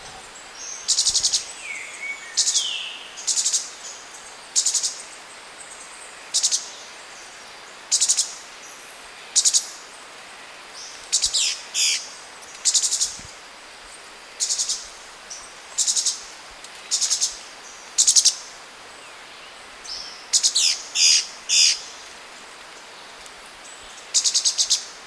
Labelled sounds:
Star-throated Antwren (Rhopias gularis)
- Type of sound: alarm call, call
- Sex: male
- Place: Ilhabela, São Paulo, Brazil
- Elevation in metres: 190
- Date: 2013-12-18 08:00